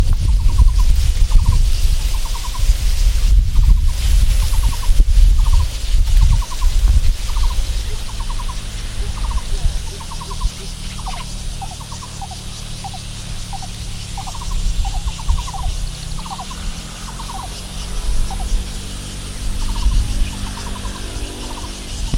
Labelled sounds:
Lesser Coucal (Centropus bengalensis)
- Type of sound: song
- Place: Chishang Township, Taitung County, Taiwan
- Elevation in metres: 320
- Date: 2023-06-24 12:52